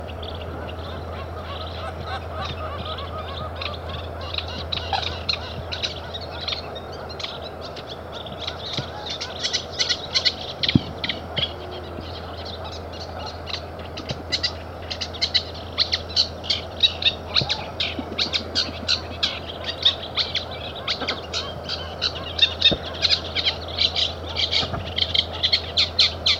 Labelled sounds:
Eurasian Reed Warbler (Acrocephalus scirpaceus)
- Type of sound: song
- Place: Baix Ebre (near Deltebre), Tarragona, Catalonia, Spain
- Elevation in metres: 0
- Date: 2023-05-22 20:00